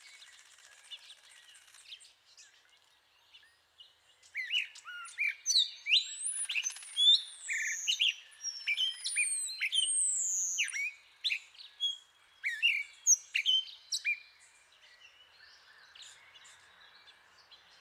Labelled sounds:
Curve-billed Thrasher (Toxostoma curvirostre)
- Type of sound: song